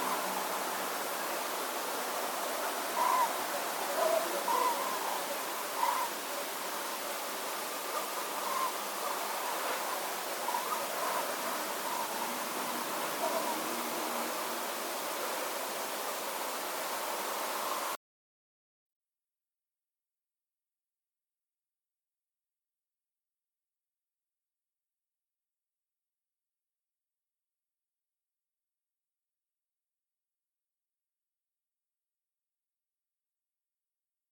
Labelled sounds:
Common Crane (Grus grus)
- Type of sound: nocturnal flight call